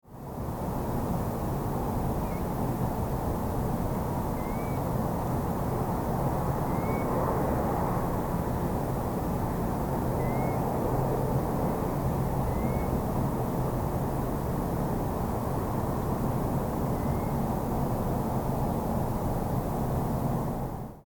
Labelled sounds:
European Golden Plover (Pluvialis apricaria)
- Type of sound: nocturnal flight call
- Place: Pihlajamäki, Helsinki, Uusimaa, Finland
- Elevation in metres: 40
- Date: 2020-05-01 00:05